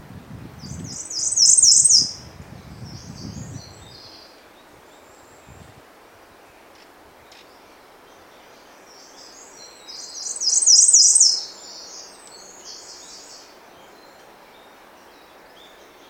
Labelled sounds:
Ijima's Leaf Warbler (Phylloscopus ijimae)
- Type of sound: song
- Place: Miyake, Tokyo, Japan
- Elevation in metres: 50
- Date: 2014-04-02 09:31
- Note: Trilling call